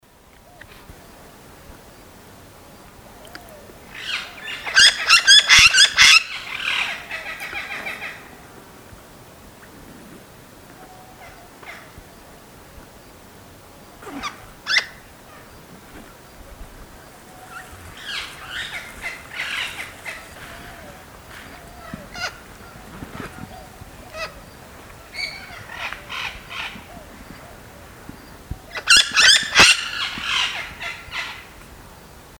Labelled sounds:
Hispaniolan Amazon (Amazona ventralis)
- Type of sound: call
- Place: Rabo de Gato, Independencia, Dominican Republic
- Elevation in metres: 400
- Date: 2018-02-22 10:00